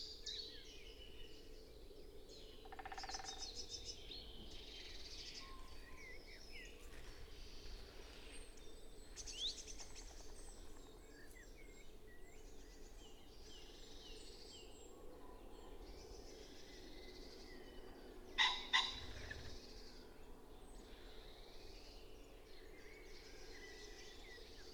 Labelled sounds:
Great Spotted Woodpecker (Dendrocopos major)
- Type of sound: drumming
- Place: Ryedale District, (near West Lutton), North Yorkshire, England, United Kingdom
- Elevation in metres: 110
- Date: 2019-04-13 06:35
- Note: Great spotted wooodpecker drumming ... not filtered ... parabolic ... background noise